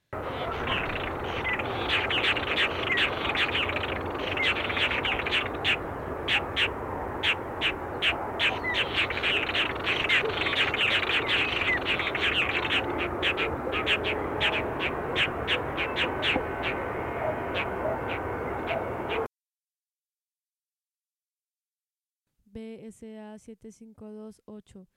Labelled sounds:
Apolinar's Wren (Cistothorus apolinari)
- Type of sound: song
- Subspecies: apolinari
- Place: Humedal de Tibanica, Bosa, Bogotá D.C., Colombia
- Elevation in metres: 2546
- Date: 2000-06-01